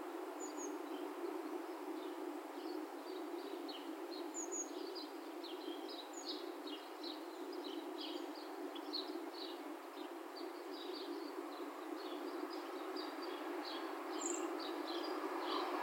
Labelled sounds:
House Sparrow (Passer domesticus)